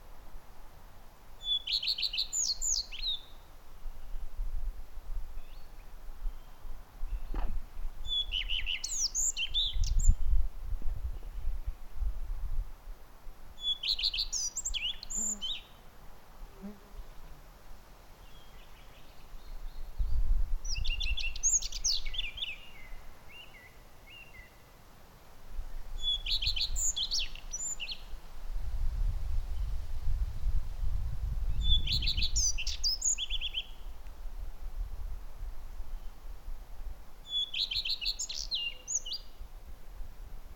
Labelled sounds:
Common Redstart (Phoenicurus phoenicurus)
- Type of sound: song